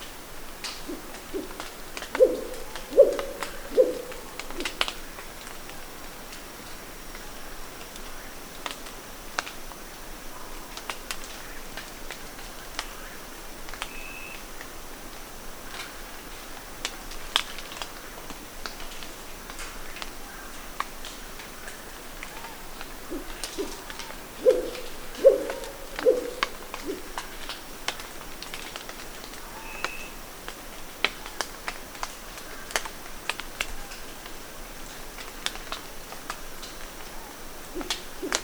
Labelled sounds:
Mottled Owl (Strix virgata)
- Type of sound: song